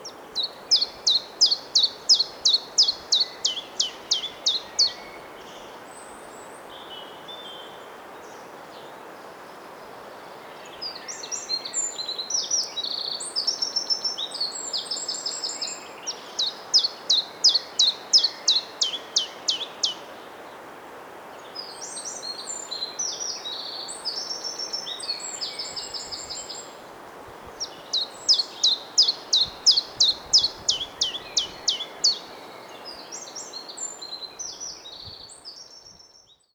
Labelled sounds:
Common Chiffchaff (Phylloscopus collybita)
- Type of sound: song